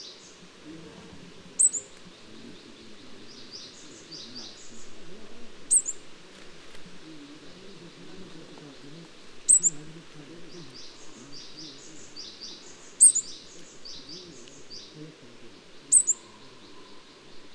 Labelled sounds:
Yellow-bellied Tit (Pardaliparus venustulus)
- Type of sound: call
- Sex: male
- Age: adult
- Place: nr Xiaolongmen Nat Forest Park, Beijing, Beijing Shi, China
- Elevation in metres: 1100
- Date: 2010-06-13 08:30